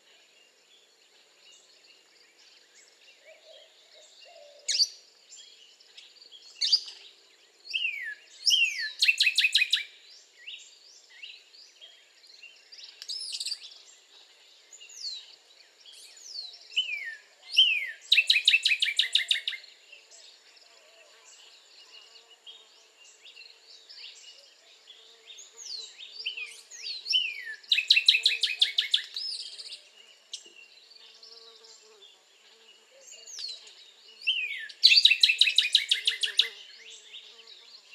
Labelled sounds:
Northern Cardinal (Cardinalis cardinalis)
- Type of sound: song